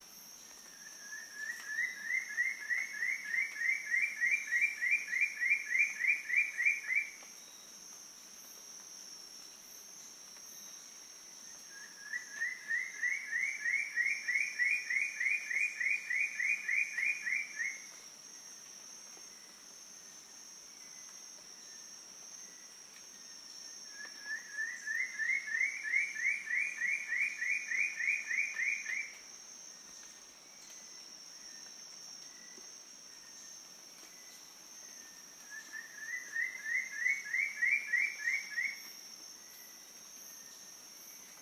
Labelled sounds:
Fulvous Antshrike (Frederickena fulva)
- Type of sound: alarm call, song
- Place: Reserva Natural La Isla Escondida, Colombia
- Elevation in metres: 850
- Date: 2017-03-19 14:30
- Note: Bosque tropical húmedo primario en piedemonte amazónico de la cordillera oriental. Saltando entre matorrales y lianas Primary tropical rainforest of amazonic slopes of eastern andean mountains